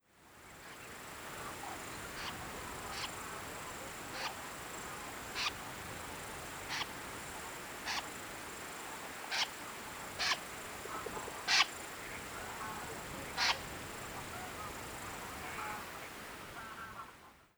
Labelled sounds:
Common Snipe (Gallinago gallinago)
- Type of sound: call, flight call
- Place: Haeska, Lääne maakond, Estonia
- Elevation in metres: 0
- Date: 2022-08-19 10:30